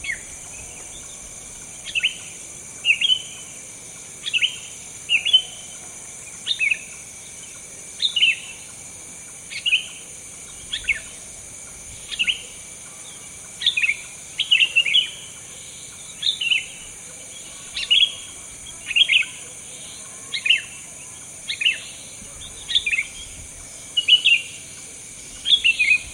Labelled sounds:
Sooty-headed Bulbul (Pycnonotus aurigaster)
- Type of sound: song